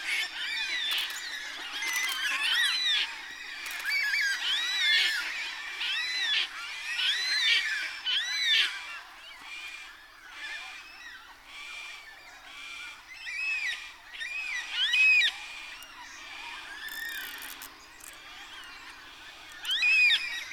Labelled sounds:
Yellow-tailed Black Cockatoo (Zanda funerea)